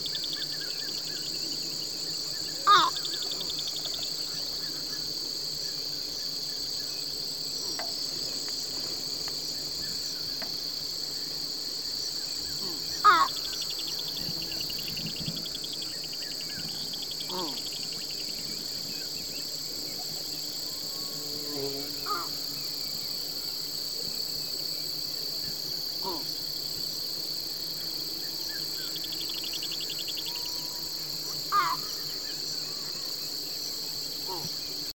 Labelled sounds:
Eurasian Bittern (Botaurus stellaris)
- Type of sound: flight call